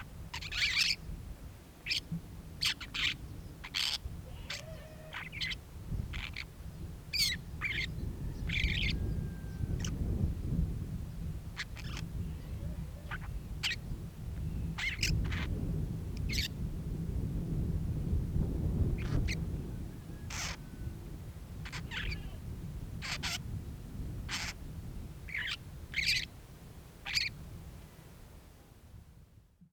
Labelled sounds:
Great Grey Shrike (Lanius excubitor)
- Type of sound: call